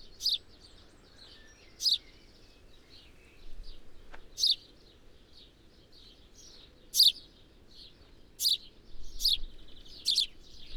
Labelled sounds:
House Sparrow (Passer domesticus)
- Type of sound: song